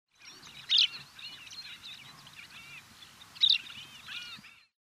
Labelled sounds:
Red-capped Lark (Calandrella cinerea)
- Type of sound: call
- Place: Memel area, Free State, South Africa
- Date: 2014-10-25 07:00